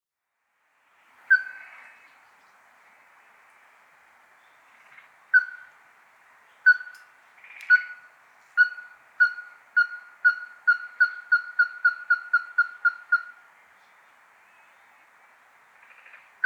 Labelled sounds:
Ruddy-breasted Crake (Zapornia fusca)
- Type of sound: call, song
- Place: Olympic Forest Park, Beijing, China
- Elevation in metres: 40
- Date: 2020-06-11 21:00